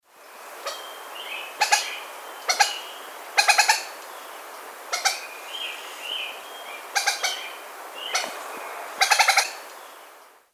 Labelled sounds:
Chestnut-throated Huet-huet (Pteroptochos castaneus)
- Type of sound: song
- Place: Termas de Chillan, VIII Region, Chile
- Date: 2002-11-11